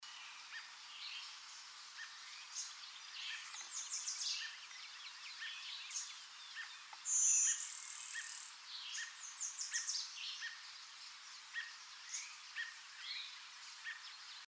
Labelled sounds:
American Robin (Turdus migratorius)
- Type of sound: call
- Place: Cranberry Lake Park, Oakland County, Michigan, United States
- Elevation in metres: 300
- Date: 2016-05-26 09:00